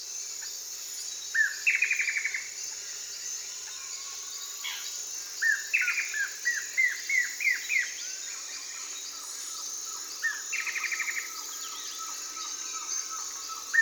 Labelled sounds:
Blackish Antbird (Cercomacroides nigrescens)
- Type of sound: duet